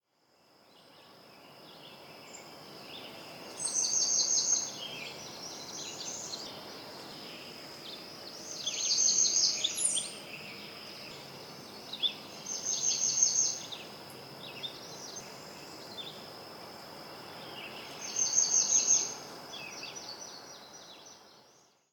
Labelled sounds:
American Redstart (Setophaga ruticilla)
- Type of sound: subsong
- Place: Skidaway Island, Chatham County, GA USA, United States
- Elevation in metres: 0
- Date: 2020-04-24 08:30
- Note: This is a truncated version of the song. Technically it would probalby be called ;plastic', maybe a bird less than a year, just learning the full song